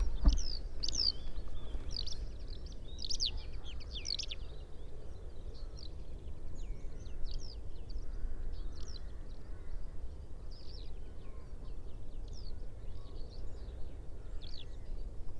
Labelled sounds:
Eurasian Skylark (Alauda arvensis)
- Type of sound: call, flight call
- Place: Ryedale District (near West Heslerton), North Yorkshire, England, United Kingdom
- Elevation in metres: 160
- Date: 2017-04-05 07:31
- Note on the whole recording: Corn bunting song ... not filtered ... parabolic ... background noise ... three birds